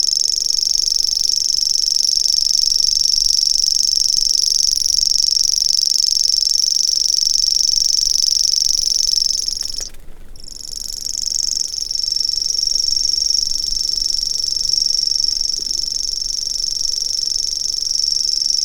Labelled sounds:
Common Grasshopper Warbler (Locustella naevia)
- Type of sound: song
- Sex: male
- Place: Dervaig, Argyll and Bute, Scotland, United Kingdom
- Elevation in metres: 0
- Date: 2011-05-01 22:09